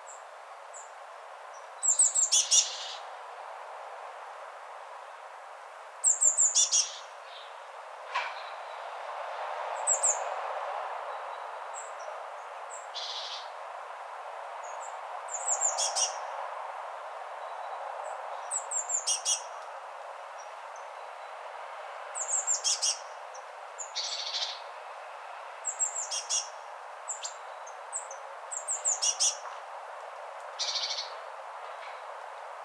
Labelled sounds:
Eurasian Blue Tit (Cyanistes caeruleus)
- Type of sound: call